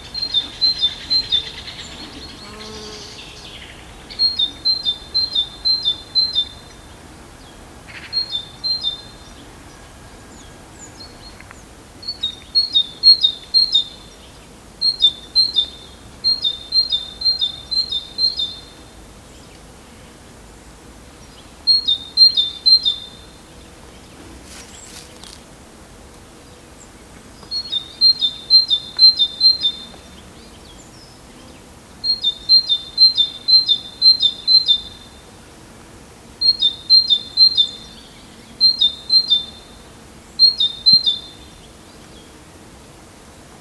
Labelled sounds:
Great Tit (Parus major)
- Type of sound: song